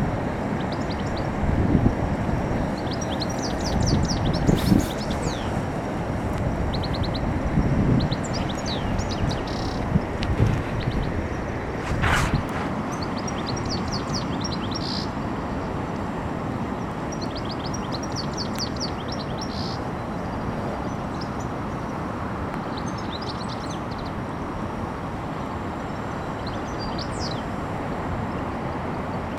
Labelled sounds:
European Goldfinch (Carduelis carduelis)
- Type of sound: song